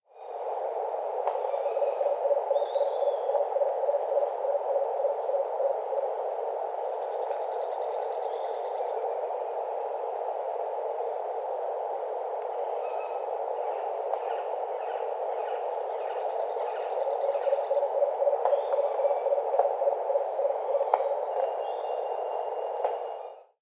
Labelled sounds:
Lemon-throated Barbet (Eubucco richardsoni)
- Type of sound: song
- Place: Pantiacolla Lodge, Madre de Dios, Peru
- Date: 2009-07-28 09:00
- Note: ID certainty 100%. (Archiv. tape 545 side A track 139 seq. A)